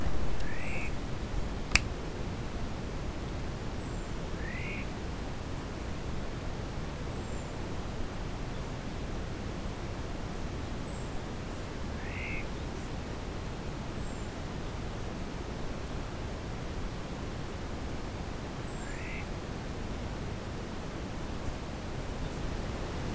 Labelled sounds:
Ruddy-capped Nightingale-Thrush (Catharus frantzii)
- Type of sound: song
- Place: Panama
- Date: 2009-08-17